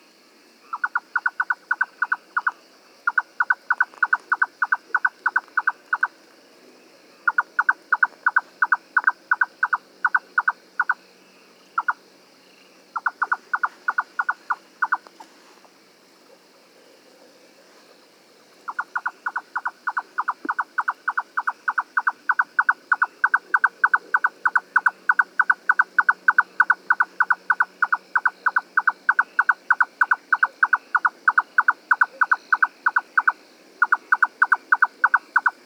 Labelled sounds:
Red-necked Nightjar (Caprimulgus ruficollis)
- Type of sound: song
- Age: adult
- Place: Barragem do Roxo, Beja, Portugal
- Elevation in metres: 150
- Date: 2022-05-07 21:30
- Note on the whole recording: Editing: High-pass filter, some amplification. Recorder: Olympus LS-12 Microphone: Wildtronics mono amplified Accessories: Wildtronics 22''/55cm Parabola